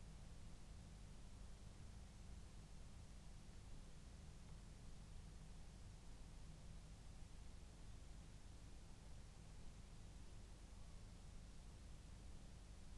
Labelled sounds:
Tawny Owl (Strix aluco)
- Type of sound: call